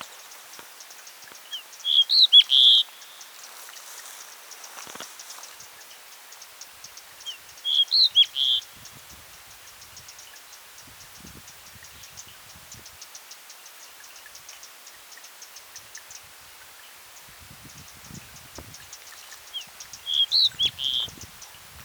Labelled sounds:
Pied Bush Chat (Saxicola caprata)
- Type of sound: song
- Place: Horton Plains, Sri Lanka
- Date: 2022-03-08 08:34